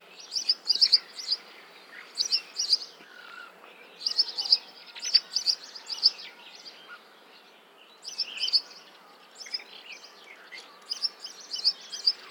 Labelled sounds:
House Sparrow (Passer domesticus)
- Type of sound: song
- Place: Bobingen / Schwettinger -in Bayern, Germany
- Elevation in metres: 516
- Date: 2021-03-02